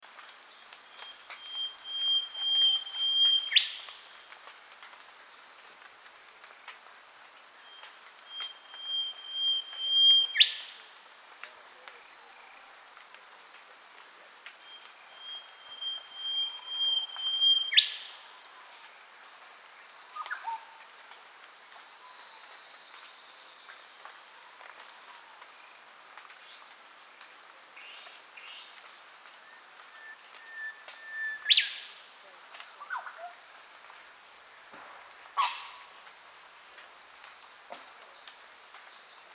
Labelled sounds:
Drab Whistler (Pachycephala griseonota)
- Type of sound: song
- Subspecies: cinerascens
- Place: north of Weda Resort, Central Halmahera, North Maluku (approx location), Indonesia
- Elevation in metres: 120
- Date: 2017-08-16 06:35
- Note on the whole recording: Presumably same bird as XC413621